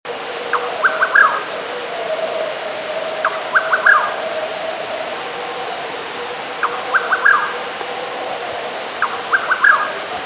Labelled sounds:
Rufous Nightjar (Antrostomus rufus)
- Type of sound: song
- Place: Serra dos Carajás, PA, Brazil
- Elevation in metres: 680
- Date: 2008-08-09 18:50
- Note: At 'Canga-N2'